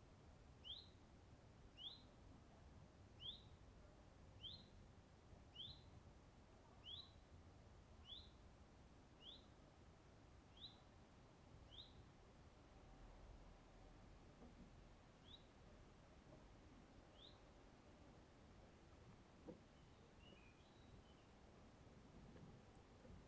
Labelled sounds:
Common Chiffchaff (Phylloscopus collybita)